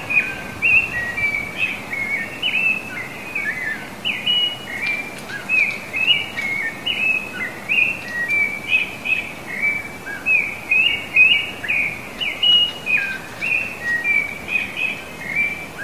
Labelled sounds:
Rufous-bellied Thrush (Turdus rufiventris)
- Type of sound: song